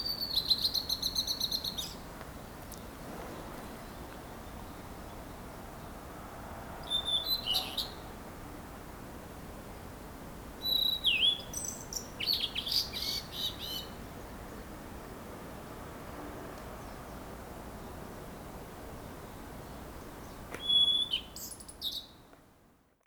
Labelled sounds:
Blue-and-white Flycatcher (Cyanoptila cyanomelana)
- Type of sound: song